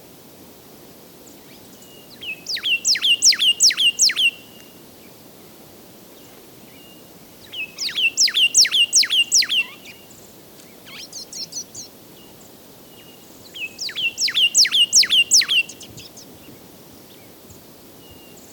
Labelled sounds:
Pyrrhuloxia (Cardinalis sinuatus)
- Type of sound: song